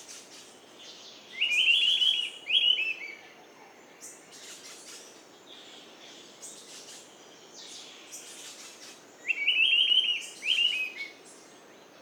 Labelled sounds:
Bright-rumped Attila (Attila spadiceus)
- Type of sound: song